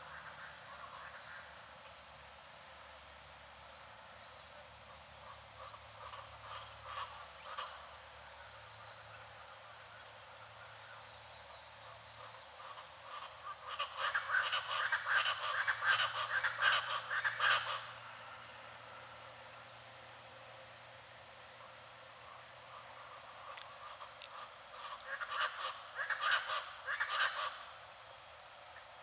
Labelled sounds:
Speckled Chachalaca (Ortalis guttata)
- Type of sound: song